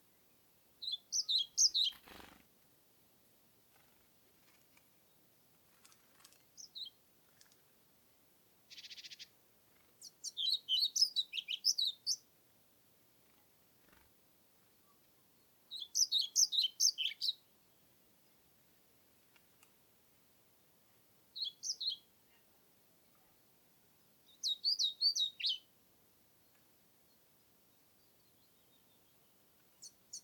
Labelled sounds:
European Pied Flycatcher (Ficedula hypoleuca)
- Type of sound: song